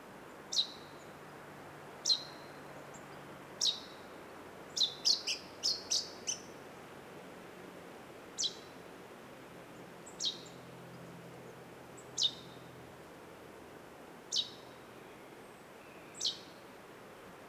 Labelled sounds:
Common Chaffinch (Fringilla coelebs)